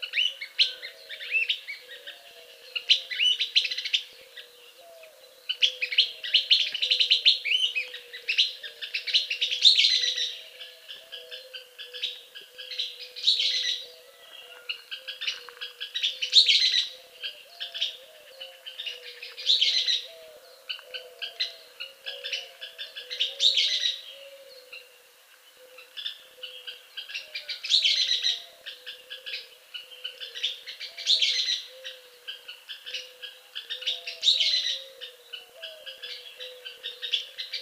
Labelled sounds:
Western Kingbird (Tyrannus verticalis)